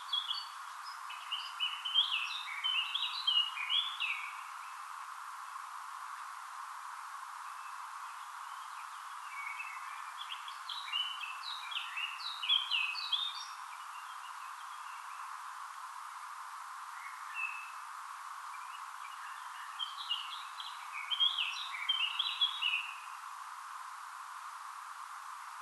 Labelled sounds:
Eurasian Blackcap (Sylvia atricapilla)
- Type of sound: song